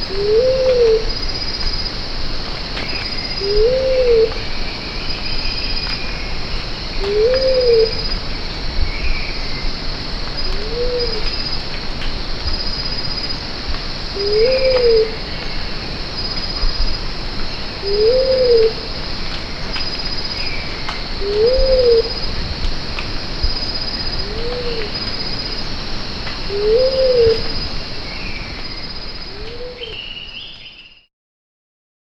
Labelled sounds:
Luzon Bleeding-heart (Gallicolumba luzonica)
- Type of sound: song